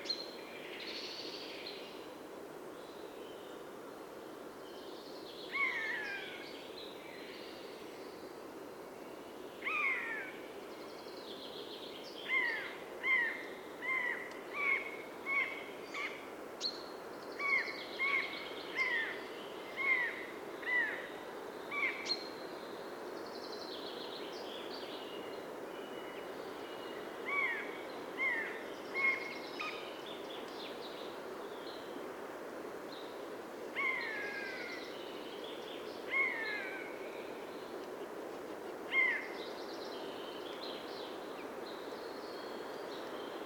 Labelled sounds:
Eurasian Jay (Garrulus glandarius)